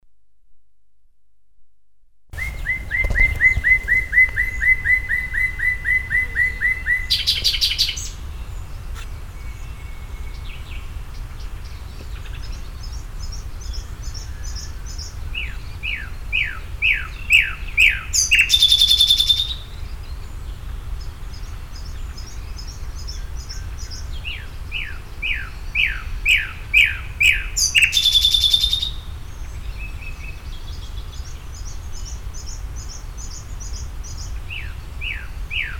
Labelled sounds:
Common Nightingale (Luscinia megarhynchos)
- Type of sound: song
- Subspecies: golzii
- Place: Kyzyl-Suu, Bazar Korgon, Dzhalal-Abadskaya, Kyrgyzstan
- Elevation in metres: 1300
- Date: 2004-05-14 17:00